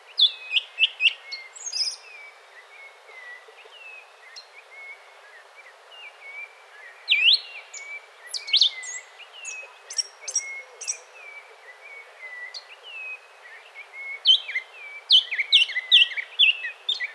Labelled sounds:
Yellow-legged Thrush (Turdus flavipes)
- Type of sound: song